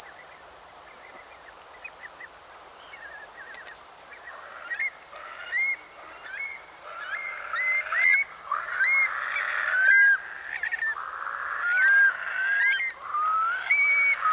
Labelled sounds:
Eurasian Curlew (Numenius arquata)
- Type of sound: call
- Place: Nordfriesland (near Tönning), Schleswig-Holstein, Germany
- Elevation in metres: 0
- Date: 2018-09-17 22:00